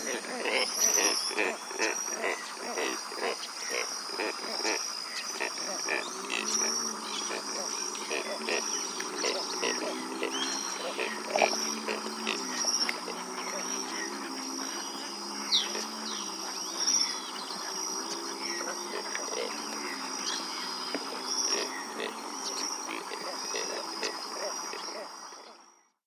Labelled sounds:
Neotropic Cormorant (Nannopterum brasilianum)
- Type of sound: call
- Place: Reserva Ecológica de Guapi Açu (REGUA), RJ, Brazil
- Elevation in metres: 30
- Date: 2015-10-29 17:45